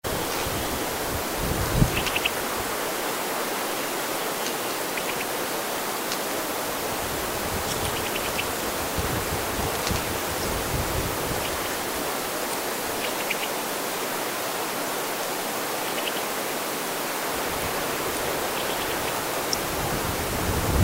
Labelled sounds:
Bewick's Wren (Thryomanes bewickii)
- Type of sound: call
- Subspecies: eremophilus
- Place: Cottonwood Canyon, Las Animas County, Colorado, United States
- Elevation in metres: 1900
- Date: 2010-04-23
- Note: Low contact call from two birds moving through brush